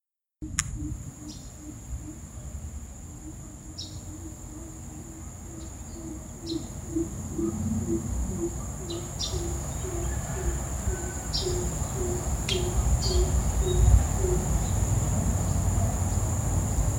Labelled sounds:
Greater Coucal (Centropus sinensis)
- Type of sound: call
- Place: Stapok area of Batu Kawa, Bahagian Kuching, Sarawak, Malaysia
- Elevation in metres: 20
- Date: 2019-01-12 07:36
- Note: Saw the bird (a large specimen)flying prior to recording. Raw recording except for the volume